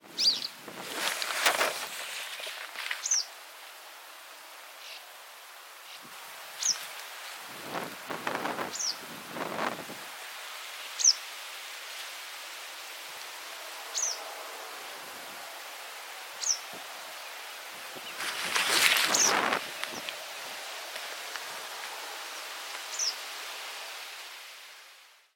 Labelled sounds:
Western Yellow Wagtail (Motacilla flava)
- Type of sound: call
- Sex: male
- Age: adult
- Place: Tazovsky, Tazovsky District, Yamalo-Nenetskiy, Russian Federation
- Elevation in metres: 30
- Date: 2017-07-05 08:00